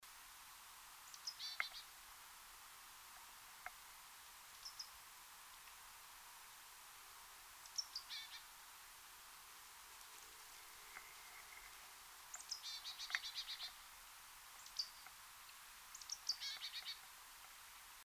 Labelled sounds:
Great Tit (Parus major)
- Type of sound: song
- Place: Ammersee-Ammer River mouth trails, Oberbayern, Bayern, Germany
- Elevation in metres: 550
- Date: 2017-01-27 14:00